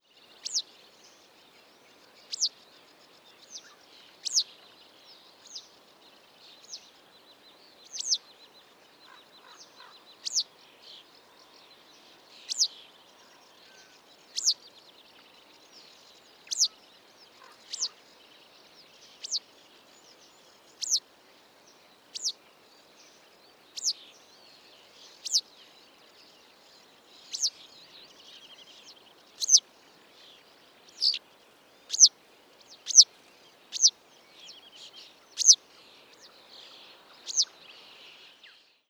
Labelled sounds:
Citrine Wagtail (Motacilla citreola)
- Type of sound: call, flight call
- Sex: male
- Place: Reola, Kambja Parish, Tartu County, Estonia
- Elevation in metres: 30
- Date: 2022-06-08 06:30